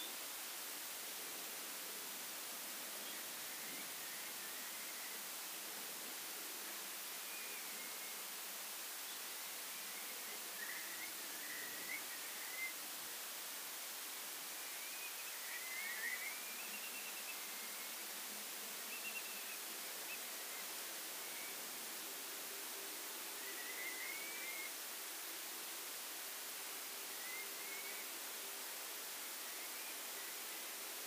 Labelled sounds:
Eurasian Whimbrel (Numenius phaeopus)
- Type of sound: nocturnal flight call